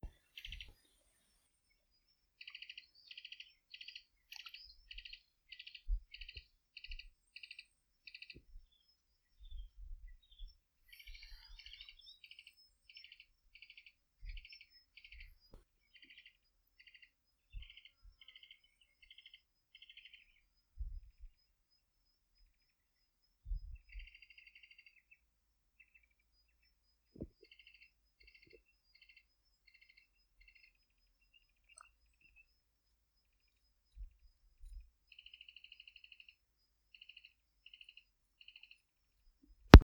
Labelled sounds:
Cuban Tody (Todus multicolor)
- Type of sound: call, song
- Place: Guantanamo Bay Naval Station, Cuba
- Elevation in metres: 40
- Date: 2018-04-19 10:30
- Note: reduced background noise